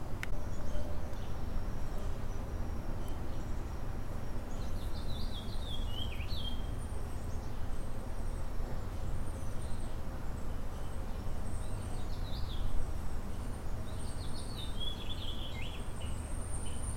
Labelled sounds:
House Finch (Haemorhous mexicanus)
- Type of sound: song
- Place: South end of Lakeview Rd, Bloomington, Hennepin County, Minnesota, United States
- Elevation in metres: 260
- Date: 2020-06-12 10:30